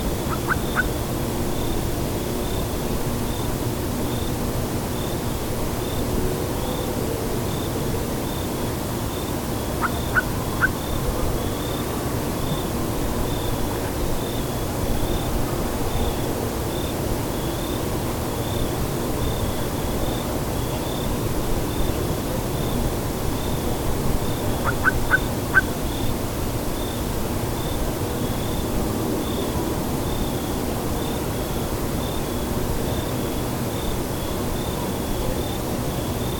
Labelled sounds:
Common Poorwill (Phalaenoptilus nuttallii)
- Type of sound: flight call
- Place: East Loma Alta Drive, Altadena, Los Angeles County, California, United States
- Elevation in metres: 460
- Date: 2019-02-26 21:08
- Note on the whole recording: Episodic bursts of flight calls recorded at a range of about 10 meters at the edge of a suburban neighborhood. The bird was perched near the top of a road cut next to a small bush close to a patch of chaparral. Equipment: Sony PCM-M10 recorder, Sennheiser ME62 microphone, and a Telinga 22 inch parabolic dish hand-held. Edits to the file: trimmed and normalized to -3 dB. Insects are also audible faintly